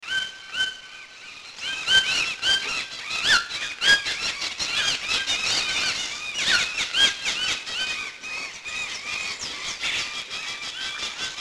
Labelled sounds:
White-throated Toucan (Ramphastos tucanus)
- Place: Delta Orinoco Cano Guacajara Abujene Camp, Venezuela
- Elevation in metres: 5
- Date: 2011-08-28